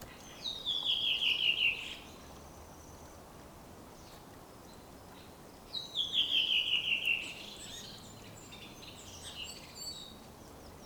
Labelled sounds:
Redwing (Turdus iliacus)
- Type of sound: song